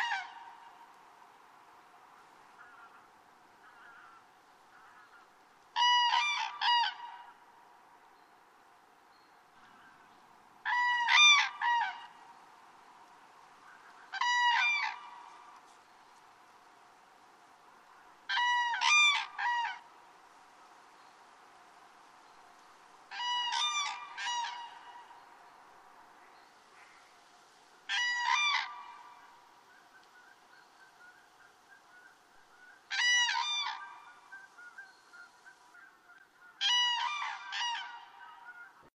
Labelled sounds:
Common Crane (Grus grus)
- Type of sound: call